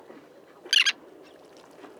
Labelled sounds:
Roseate Tern (Sterna dougallii)
- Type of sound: flight call
- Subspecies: bangsi
- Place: Near Crooked Island, northeastern waters, Hong Kong, China
- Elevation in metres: 0
- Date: 2021-08-24 07:00
- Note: Mixed flock of Black-naped, Roseate and Bridled Terns around lightbuoy near harbour mouth. Normalised, 12dB HP filter at 700Hz